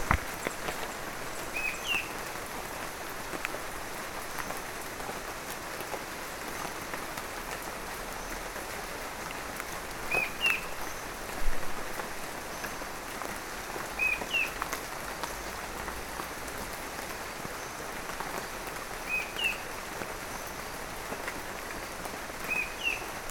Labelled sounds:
Peruvian Warbling Antbird (Hypocnemis peruviana)
- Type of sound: call, song
- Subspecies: saturata
- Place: Reserva Maycu, Nangaritza, Provincia de Zamora Chinchipe, Ecuador
- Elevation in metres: 1000
- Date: 2014-02-18 08:30